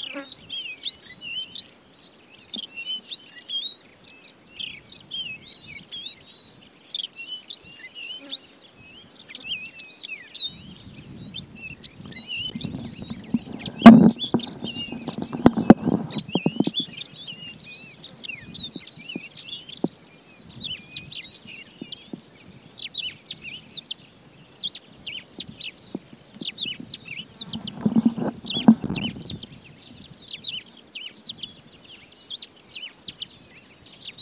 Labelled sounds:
Melodious Lark (Mirafra cheniana)